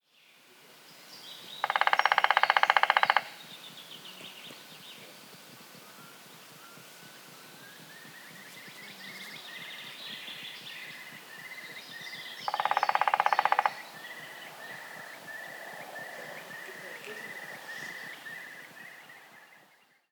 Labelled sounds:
Lesser Spotted Woodpecker (Dryobates minor)
- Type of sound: drumming
- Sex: female
- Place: Siikalahti, Parikkala, South Karelia, Finland
- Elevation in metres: 70
- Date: 2017-06-15 05:43